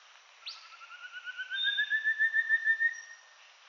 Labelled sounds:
Visayan Blue Fantail (Rhipidura samarensis)
- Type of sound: song
- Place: Rajah Sikatuna NP, Bohol, Philippines
- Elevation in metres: 380
- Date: 2016-05-21 08:30